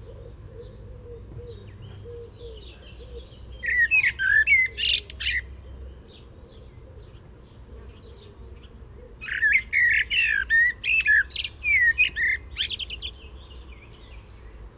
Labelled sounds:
Common Blackbird (Turdus merula)
- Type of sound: song